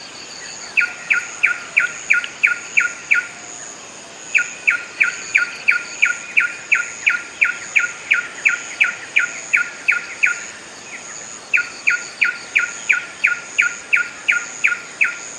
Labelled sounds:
Pin-striped Tit-Babbler (Mixornis gularis)
- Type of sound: call
- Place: Bardia NP, Hatisar protected area., Nepal
- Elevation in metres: 160
- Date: 2015-06-02 05:30